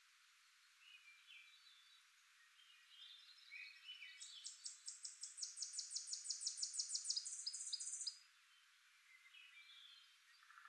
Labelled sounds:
Tennessee Warbler (Leiothlypis peregrina)
- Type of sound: song